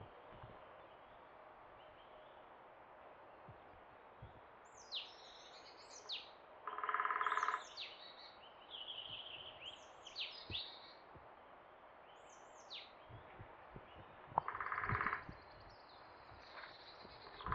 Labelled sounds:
Lesser Spotted Woodpecker (Dryobates minor)
- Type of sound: drumming
- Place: Speulderbos, Putten, Netherlands
- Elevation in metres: 60
- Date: 2023-05-02 06:43